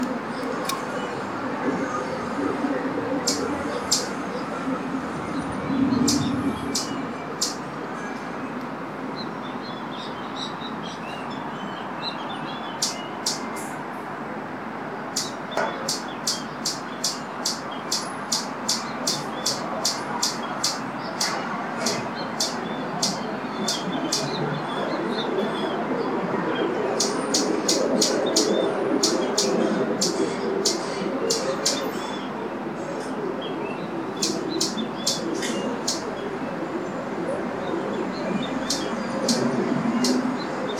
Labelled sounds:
Swallow-tailed Hummingbird (Eupetomena macroura)
- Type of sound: call
- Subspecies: macroura
- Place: Vila Isabel, Rio de Janeiro, Brazil
- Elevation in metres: 20
- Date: 2018-07-16 09:00